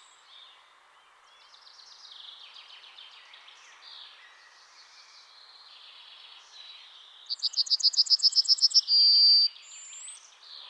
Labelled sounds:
Yellowhammer (Emberiza citrinella)
- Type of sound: song